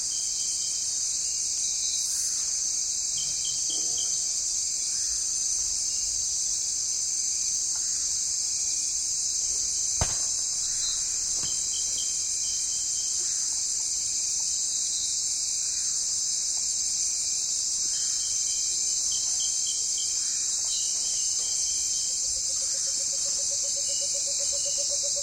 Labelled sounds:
Tawny-bellied Screech Owl (Megascops watsonii)